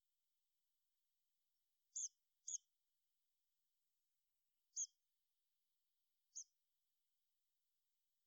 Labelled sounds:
Tree Pipit (Anthus trivialis)
- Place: Ombrée d'Anjou, Maine-et-Loire, Pays de la Loire, France
- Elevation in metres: 70
- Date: 2019-08-26 05:12